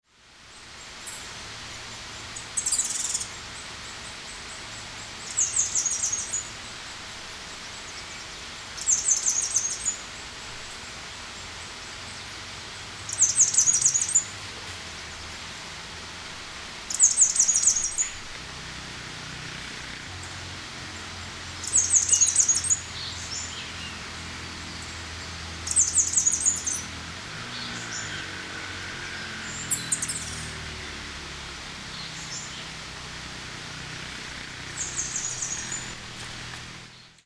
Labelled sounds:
Cinnamon-bellied Flowerpiercer (Diglossa baritula)
- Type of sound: song
- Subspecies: montana
- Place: las cumbres, Guatemala
- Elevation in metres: 1700
- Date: 2010-08-09 17:00
- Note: Pine-oak woodland. Residential